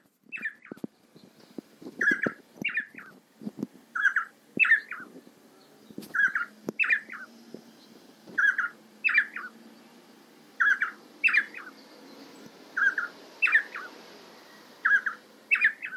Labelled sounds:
Painted Spurfowl (Galloperdix lunulata)
- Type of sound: song
- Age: adult
- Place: Payyavoor, Kannur, Kerala, India
- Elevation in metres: 80
- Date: 2024-03-12 18:00